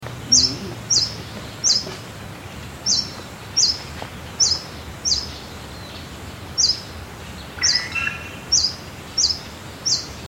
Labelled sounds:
Hume's Leaf Warbler (Phylloscopus humei)
- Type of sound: call
- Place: Doi Pha Hom Pok, Thailand
- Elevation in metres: 1200
- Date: 2016-12-05 08:30